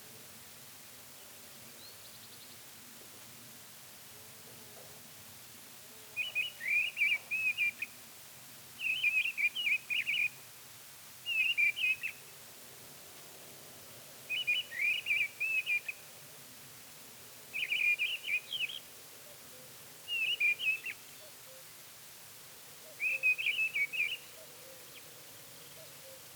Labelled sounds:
Mistle Thrush (Turdus viscivorus)